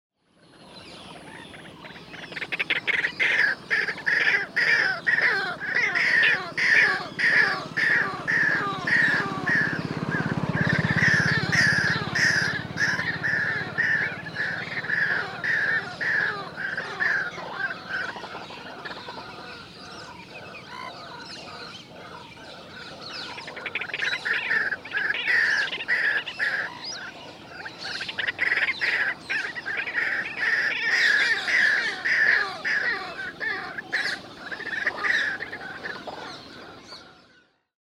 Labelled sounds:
White-breasted Waterhen (Amaurornis phoenicurus)
- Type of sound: call
- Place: Tissamaharama area, Sri Lanka
- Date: 2016-03-27 17:00